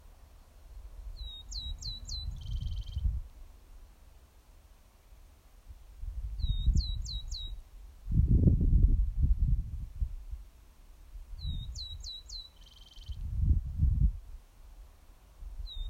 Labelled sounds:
Willow Tit (Poecile montanus)
- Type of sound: song
- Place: Blåvand, Varde Municipality, Region of Southern Denmark, Denmark
- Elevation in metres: 0
- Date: 2021-03-01 15:54